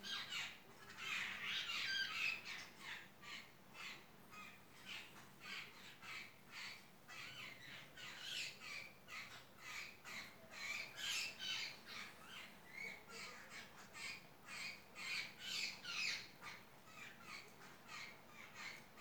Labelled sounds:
Jungle Babbler (Argya striata)
- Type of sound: begging call